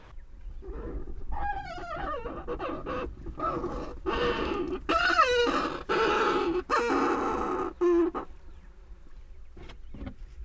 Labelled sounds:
Balearic Shearwater (Puffinus mauretanicus)
- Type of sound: hatchling or nestling, song
- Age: adult, nestling
- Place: Minorca (near Fortaleza de Isabel II), Islas Baleares, Islas Baleares, Spain
- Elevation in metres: 30
- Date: 2001-06-23 23:30